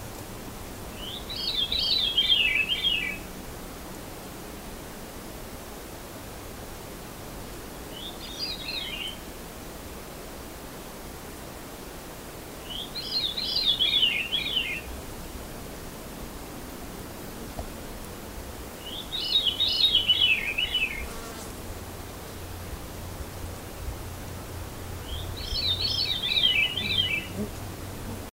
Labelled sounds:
Veery (Catharus fuscescens)
- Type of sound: call